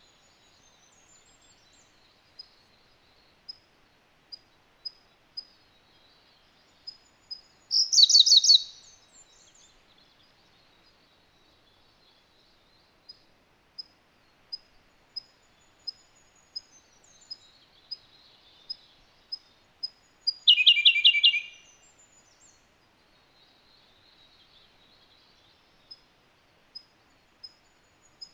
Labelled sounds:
Siberian Blue Robin (Larvivora cyane)
- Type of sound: song